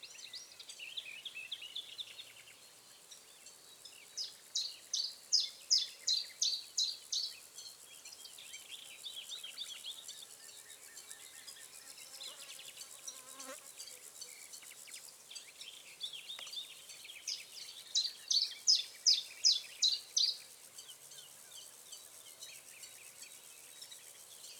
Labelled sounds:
Common Chiffchaff (Phylloscopus collybita)
- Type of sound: song